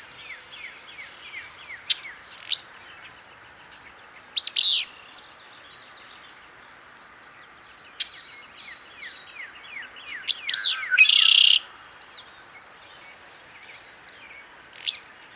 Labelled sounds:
Willow Flycatcher (Empidonax traillii)
- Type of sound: song